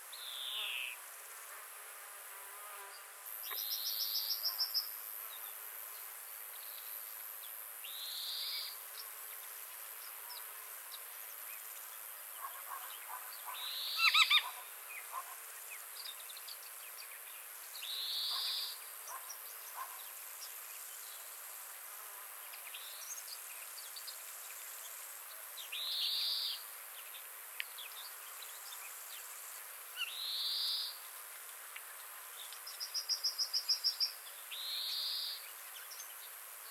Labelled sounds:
European Greenfinch (Chloris chloris)
- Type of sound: call